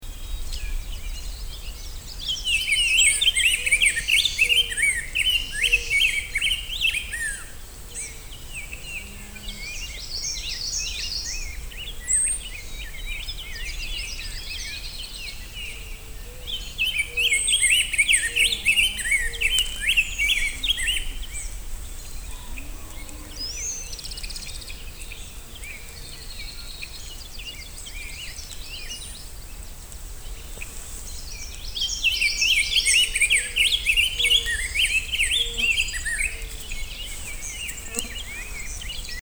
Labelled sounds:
Rose-breasted Grosbeak (Pheucticus ludovicianus)
- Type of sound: song
- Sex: male
- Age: adult
- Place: Leonard, Cass County, North Dakota, United States
- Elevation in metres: 320
- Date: 2020-05-27 11:00
- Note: Busy setting with other birds singing but grosbeak very evident